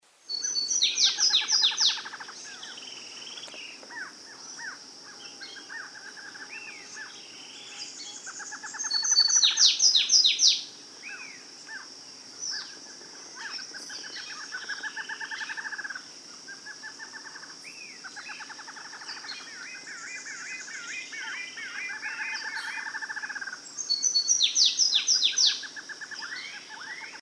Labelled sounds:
Flavescent Warbler (Myiothlypis flaveola)
- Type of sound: song
- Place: Chapada Diamantina. APA de Marimbus-Iraquara, Brazil
- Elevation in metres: 320
- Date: 1999-05-07 06:40
- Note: Forest beyond Remanso, beside marimbús